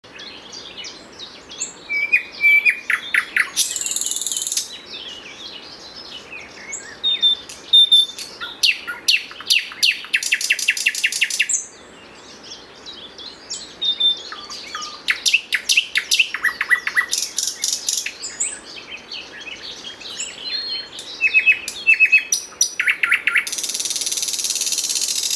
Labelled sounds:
Thrush Nightingale (Luscinia luscinia)
- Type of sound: song
- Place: Tauragės miesto seniūnija (near Tauragė), Tauragės rajono savivaldybė, Tauragės apskritis, Lithuania
- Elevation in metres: 20
- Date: 2016-05-24 06:30